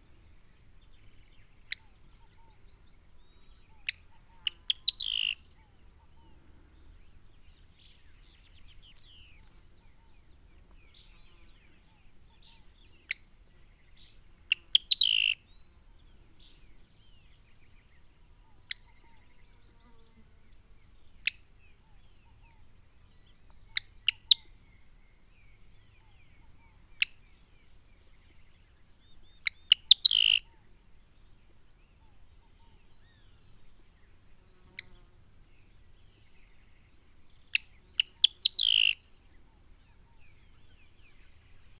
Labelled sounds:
Pearly-vented Tody-Tyrant (Hemitriccus margaritaceiventer)